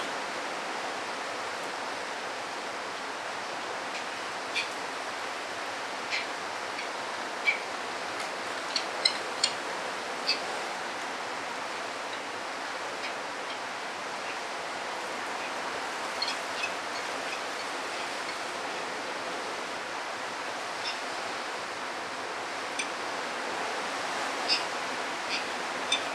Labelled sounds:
White-tailed Tropicbird (Phaethon lepturus)
- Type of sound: flight call
- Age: adult
- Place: Saint-Pierre, Canton de Saint-Pierre-3, Saint-Pierre, France
- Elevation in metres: 10
- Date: 2022-11-11 12:30